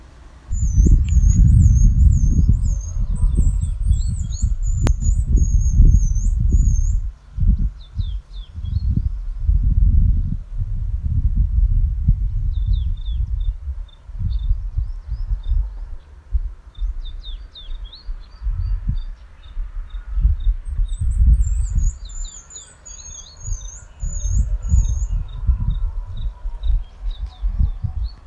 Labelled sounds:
African Spotted Creeper (Salpornis salvadori)
- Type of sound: call
- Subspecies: xylodromus
- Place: Mutare, Manicaland Province, Zimbabwe
- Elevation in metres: 1400
- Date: 2016-12-05 06:55